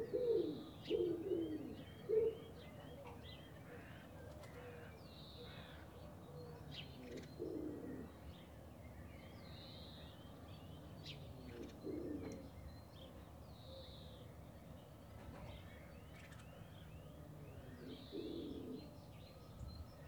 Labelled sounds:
Common Wood Pigeon (Columba palumbus)